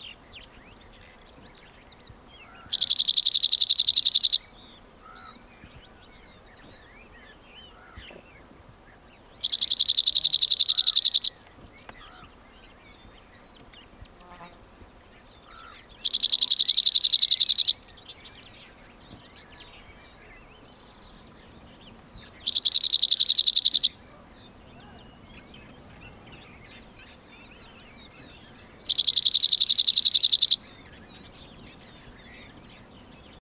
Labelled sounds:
Cirl Bunting (Emberiza cirlus)
- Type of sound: song